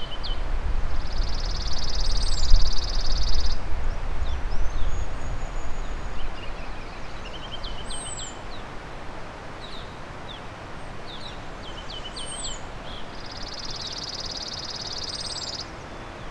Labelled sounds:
Ruby-crowned Kinglet (Corthylio calendula)
- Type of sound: song